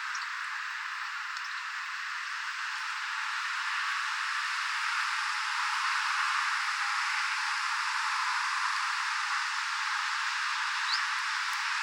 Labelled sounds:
Yellowhammer (Emberiza citrinella)